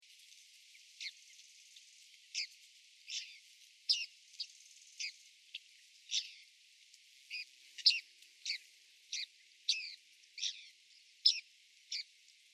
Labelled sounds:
Bearded Reedling (Panurus biarmicus)